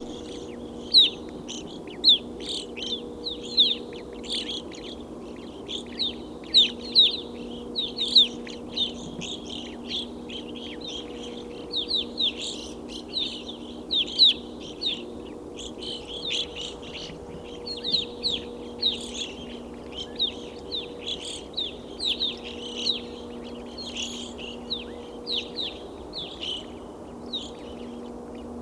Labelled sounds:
Evening Grosbeak (Hesperiphona vespertina)
- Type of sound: call, flight call
- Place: Morgan Road, near Hixon, Cariboo, British Columbia, Canada
- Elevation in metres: 700
- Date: 2019-03-30 08:58
- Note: Flock of about 35 evening grosbeaks recorded in an area where the birds were eating grit along a road. Equipment: Sony PCM-M10, Sennheiser ME62, and a Telinga 22 inch parabola hand-held